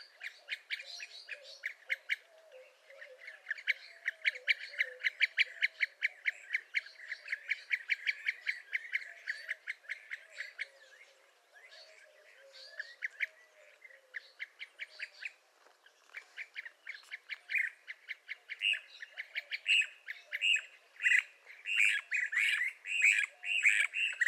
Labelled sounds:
Brown-crested Flycatcher (Myiarchus tyrannulus)
- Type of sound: call